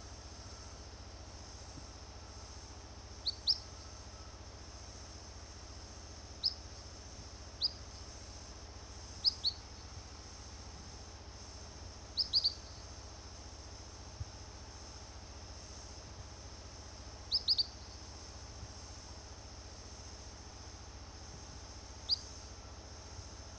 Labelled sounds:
Tropical Kingbird (Tyrannus melancholicus)
- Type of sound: call